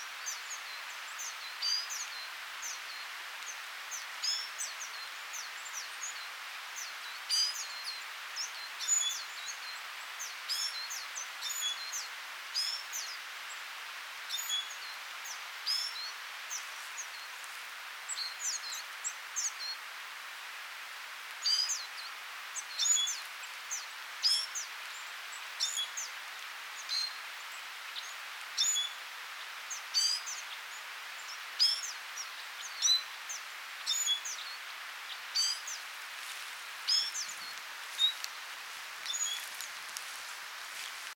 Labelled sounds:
Citril Finch (Carduelis citrinella)
- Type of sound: call